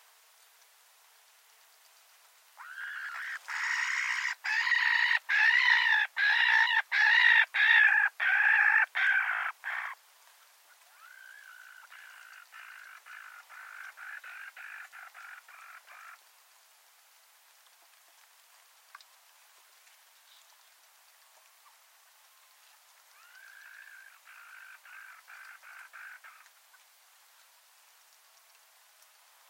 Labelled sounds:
Black Rail (Laterallus jamaicensis)
- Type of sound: call
- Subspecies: tuerosi
- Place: Lake Junin (Junin), Peru
- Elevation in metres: 4100
- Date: 2015-06-03 10:00
- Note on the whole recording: aggressive call in response to playback